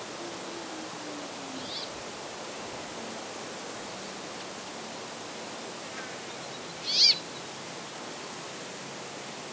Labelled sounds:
Brambling (Fringilla montifringilla)
- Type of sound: flight call
- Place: Marmelete, Monchique, Faro, Portugal
- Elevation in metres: 150
- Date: 2020-11-11 10:00